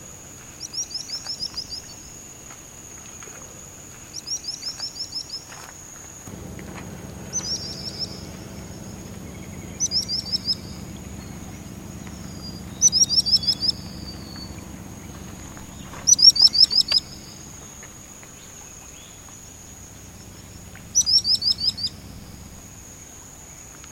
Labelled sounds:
Common Sandpiper (Actitis hypoleucos)
- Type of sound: call, flight call
- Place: Kuala Gula, Krian, Perak, Malaysia
- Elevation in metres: 0
- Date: 2013-09-02 08:30